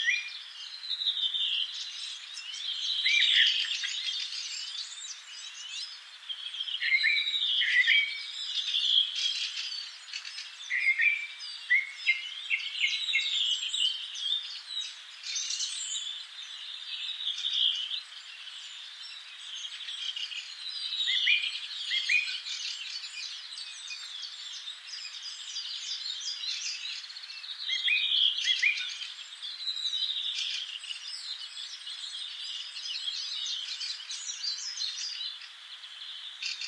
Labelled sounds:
Song Thrush (Turdus philomelos)
- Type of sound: song